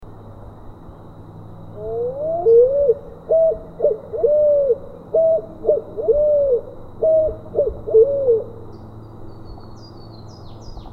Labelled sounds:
Picazuro Pigeon (Patagioenas picazuro)
- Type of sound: song
- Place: Três Lagoas, Três Lagoas, Mato Grosso do Sul, Brazil
- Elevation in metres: 320
- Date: 2012-06-28 07:00
- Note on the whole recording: FNJV 29379 - Casa da Floresta A.A